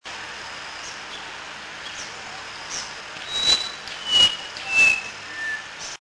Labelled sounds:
Brown-throated Wattle-eye (Platysteira cyanea)
- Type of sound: song
- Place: Gisakura, near Nyungwe, Rwanda
- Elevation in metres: 1900
- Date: 2009-12-23 13:00